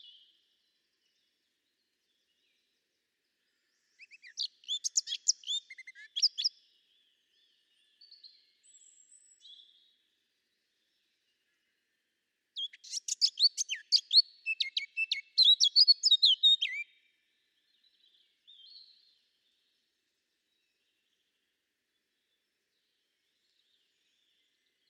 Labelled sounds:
Eurasian Blackcap (Sylvia atricapilla)